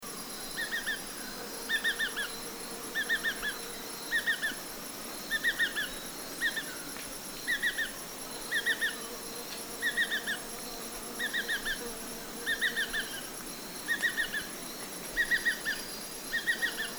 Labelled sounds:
Rufous-margined Antwren (Herpsilochmus rufimarginatus)
- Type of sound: chamado e canto
- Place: RPPN Estação Veracel, Porto Seguro-BA, Bahia, Brazil
- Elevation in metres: 80
- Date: 2016-09-14 06:50